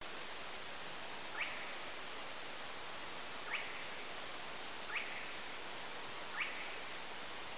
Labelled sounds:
Spotted Crake (Porzana porzana)
- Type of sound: song
- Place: Gmina Żytno, Powiat radomszczański, województwo łódzkie, Poland
- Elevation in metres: 220
- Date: 2015-05-21 01:00